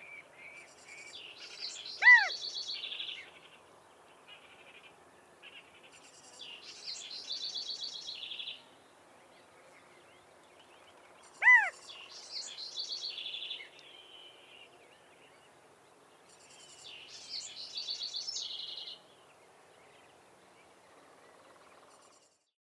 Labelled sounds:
California Quail (Callipepla californica)
- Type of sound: call